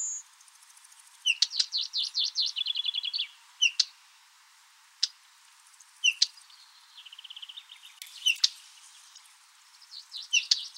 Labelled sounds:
Whinchat (Saxicola rubetra)
- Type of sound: call